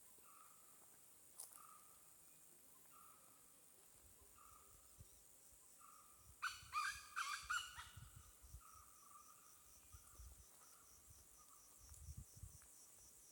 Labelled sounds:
Grey Junglefowl (Gallus sonneratii)
- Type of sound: call